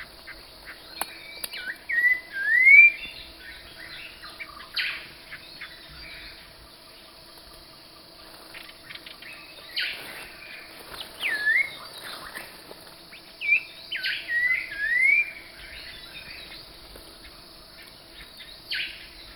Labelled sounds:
Tanzanian Illadopsis (Illadopsis distans)